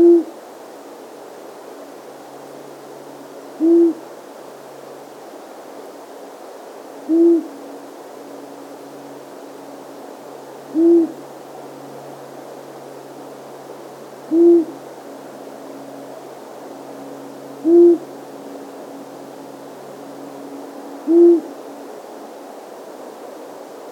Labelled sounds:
Long-eared Owl (Asio otus)
- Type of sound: song